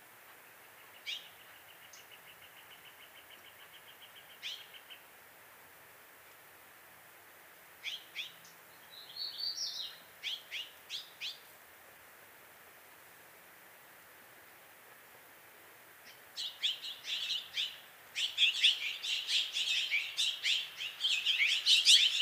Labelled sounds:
Mexican Jay (Aphelocoma wollweberi)